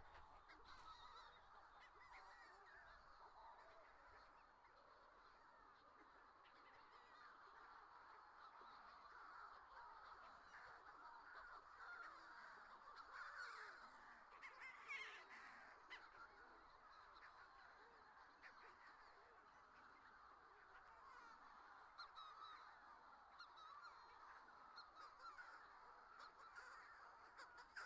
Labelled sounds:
Manx Shearwater (Puffinus puffinus)